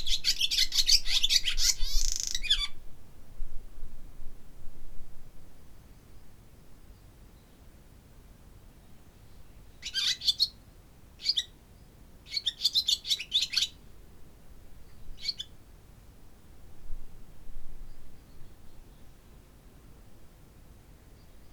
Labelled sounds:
Barn Swallow (Hirundo rustica)
- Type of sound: call